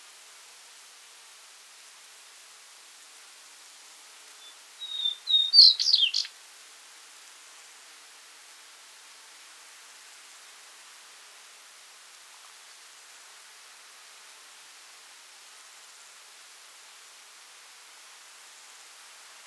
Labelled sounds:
White-bellied Redstart (Luscinia phaenicuroides)
- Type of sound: song